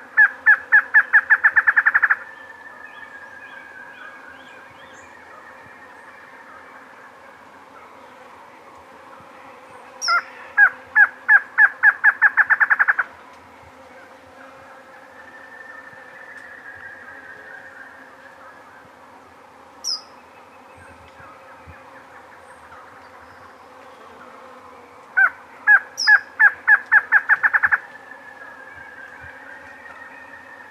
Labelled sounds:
Natterer's Slaty Antshrike (Thamnophilus stictocephalus)
- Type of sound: song